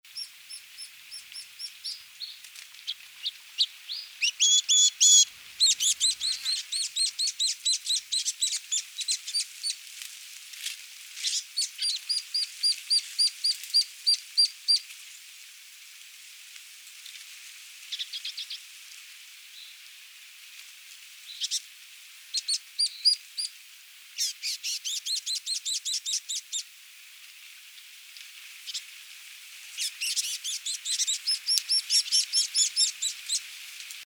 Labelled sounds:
Cuban Gnatcatcher (Polioptila lembeyei)
- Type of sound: song
- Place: Cayo Peradon Grande, Cuba
- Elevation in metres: 0
- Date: 2015-04-20